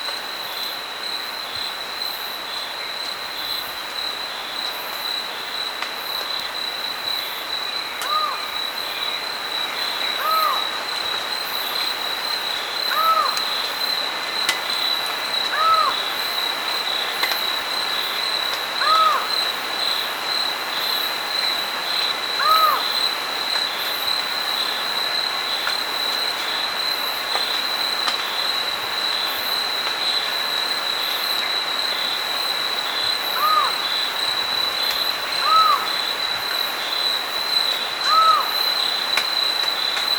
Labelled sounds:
Collared Forest Falcon (Micrastur semitorquatus)
- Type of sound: call